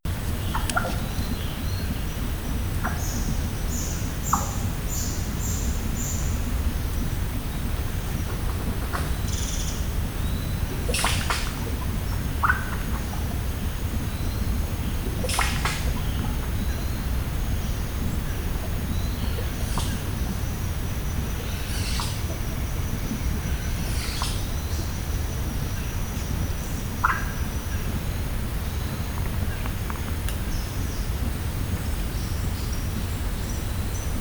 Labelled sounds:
Chestnut-headed Oropendola (Psarocolius wagleri)
- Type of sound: song
- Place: Plantation Road, Panama Province, Panama
- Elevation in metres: 170
- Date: 2017-12-23 10:47
- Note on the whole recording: Singing, clacking, etc., plus wing whirrs as the bird flew over our heads (1:25, 1:57) . Recording was uncut, but was normalized to -9 dB